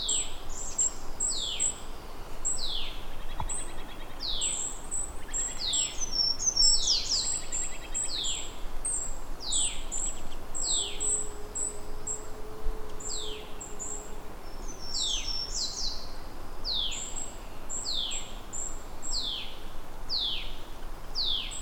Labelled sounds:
Hutton's Vireo (Vireo huttoni)
- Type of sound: song